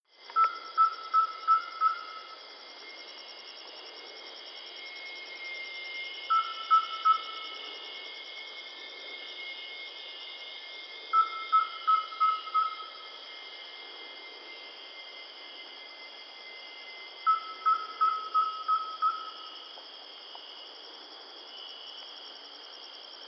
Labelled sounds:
Colima Pygmy Owl (Glaucidium palmarum)
- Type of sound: song
- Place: El Limón, Tepalcingo, Morelos, Mexico
- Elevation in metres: 1300
- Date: 2016-06-30 20:39
- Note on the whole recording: Two owls sing at a forested gully with columnar cacti. A path runs along the bottom of the gully